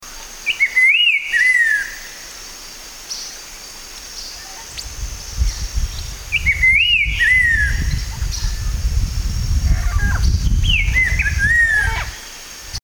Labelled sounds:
Slate-colored Grosbeak (Saltator grossus)
- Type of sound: song
- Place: Extrema, Peru
- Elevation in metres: 260
- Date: 2019-08-26 17:36